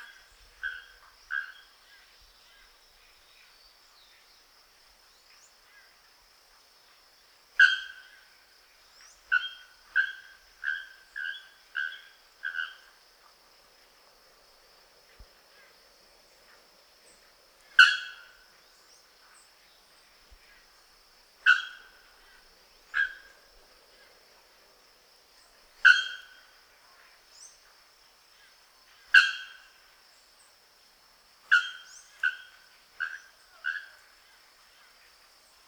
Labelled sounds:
Bare-throated Bellbird (Procnias nudicollis)
- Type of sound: song